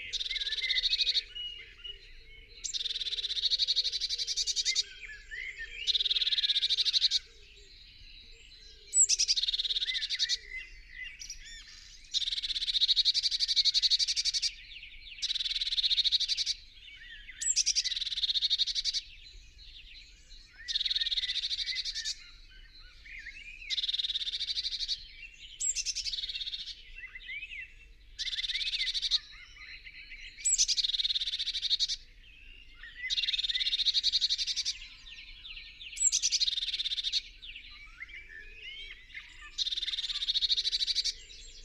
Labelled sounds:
Eurasian Blue Tit (Cyanistes caeruleus)